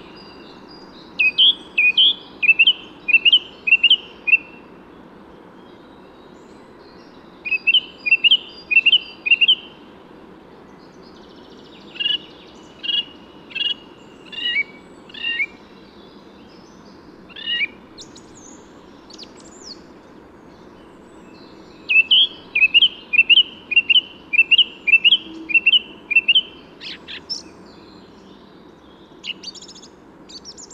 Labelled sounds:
Song Thrush (Turdus philomelos)
- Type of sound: song